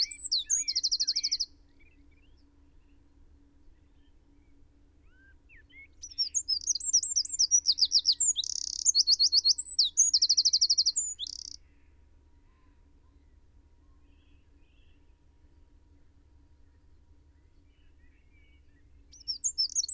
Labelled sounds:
Eurasian Wren (Troglodytes troglodytes)
- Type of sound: song